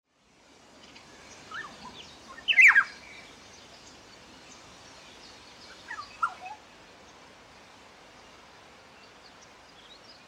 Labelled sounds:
Black-headed Oriole (Oriolus larvatus)
- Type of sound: song
- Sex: male
- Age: adult
- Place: Lake Panic, near Skukuza, Kruger National Park, Ehlanzeni District Municipality, Mpumalanga, South Africa
- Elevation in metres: 280
- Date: 1991-08-29 07:25
- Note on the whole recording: A male singing from a tree canopy in woodland near a small dam. Original analogue recording digitized. Minimal high pass filtering applied; normalized to -9dB